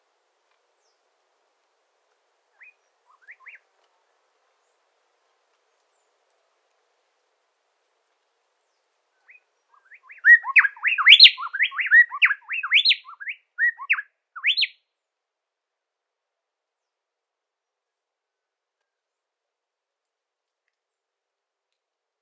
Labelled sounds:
Plain-tailed Wren (Pheugopedius euophrys)
- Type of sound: duet, song
- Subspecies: euophrys
- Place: Calacali (near Quito), Metropolitan District of Quito, Pichincha, Ecuador
- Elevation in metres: 2700
- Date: 2016-01-26 09:30